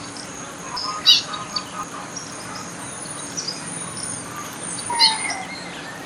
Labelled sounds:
Red-capped Cardinal (Paroaria gularis)
- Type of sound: song
- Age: juvenile
- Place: Manaus, Amazonas, Brazil
- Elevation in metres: 110
- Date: 2019-08-04 16:50